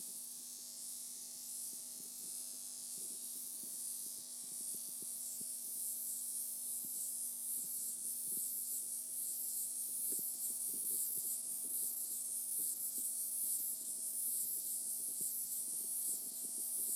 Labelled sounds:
Stripe-winged Grasshopper (Stenobothrus lineatus)
- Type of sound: calling song